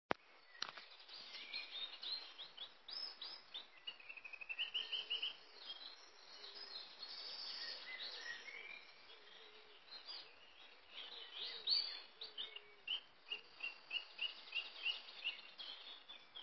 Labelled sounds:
Eurasian Blackcap (Sylvia atricapilla)
- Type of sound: Aberrant song, song
- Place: Graye-sur-Mer, Calvados, Normandie, France
- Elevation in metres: 0
- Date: 2018-06-10 10:30
- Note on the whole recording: searched, ten minutes ...nearly convinced for an aberrant Robin...until I see it